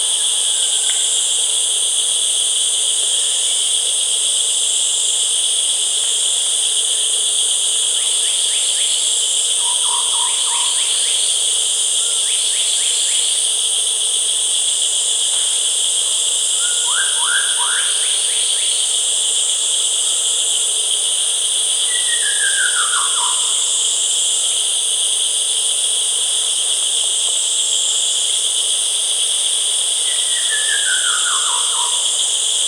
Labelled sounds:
Andaman Shama (Copsychus albiventris)
- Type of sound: song